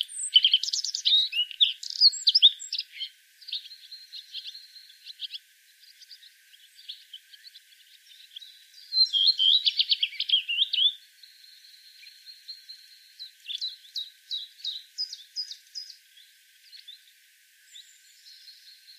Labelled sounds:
Common Redstart (Phoenicurus phoenicurus)